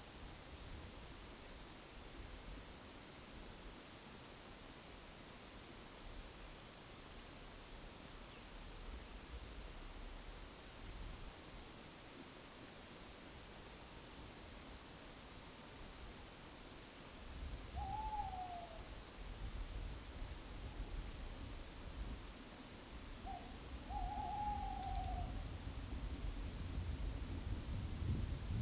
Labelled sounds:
Tawny Owl (Strix aluco)